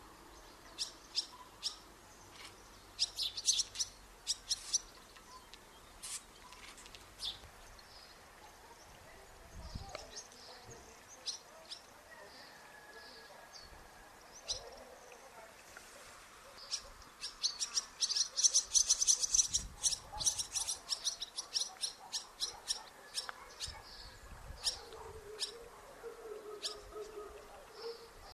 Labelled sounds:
Barn Swallow (Hirundo rustica)